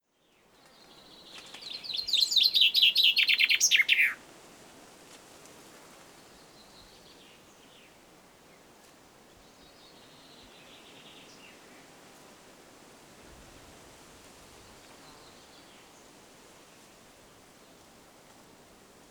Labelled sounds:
Common Chaffinch (Fringilla coelebs)
- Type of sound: song
- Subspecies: moreletti
- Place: Azores, Portugal
- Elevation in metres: 550
- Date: 2015-07-05 11:00